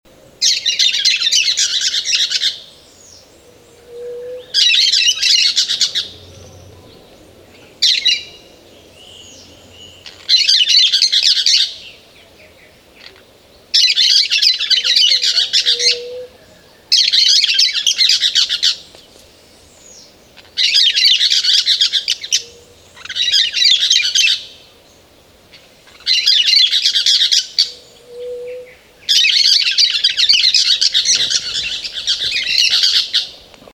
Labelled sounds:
Orange-chinned Parakeet (Brotogeris jugularis)
- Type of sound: call
- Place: Predio San Miguel - Elías, Huila, Colombia
- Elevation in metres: 1300
- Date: 2022-01-08 08:00